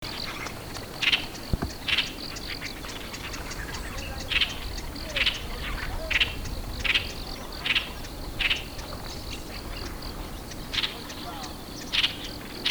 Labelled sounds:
Light-vented Bulbul (Pycnonotus sinensis)
- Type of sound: call
- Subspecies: sinensis
- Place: “ Near Cixi” Hangzhou Bay Wetlands Centre, China
- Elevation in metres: 5
- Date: 2010-10-05 08:00